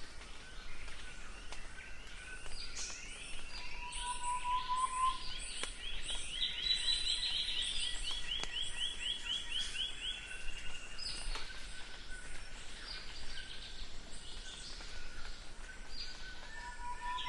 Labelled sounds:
Tapajos Antpitta (Myrmothera subcanescens)
- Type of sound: song